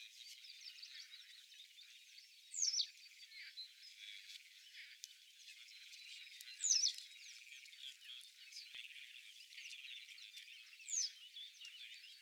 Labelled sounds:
Citrine Wagtail (Motacilla citreola)
- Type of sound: call